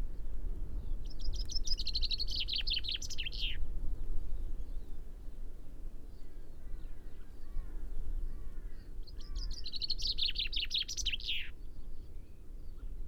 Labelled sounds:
Common Chaffinch (Fringilla coelebs)
- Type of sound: song